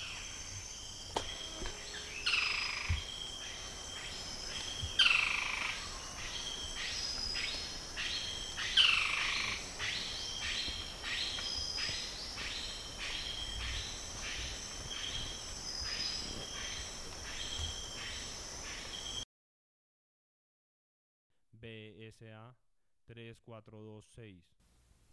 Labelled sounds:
Olive-backed Foliage-gleaner (Automolus infuscatus)